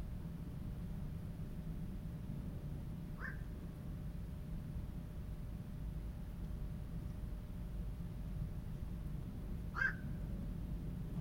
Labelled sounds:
Black-crowned Night Heron (Nycticorax nycticorax)
- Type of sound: nocturnal flight call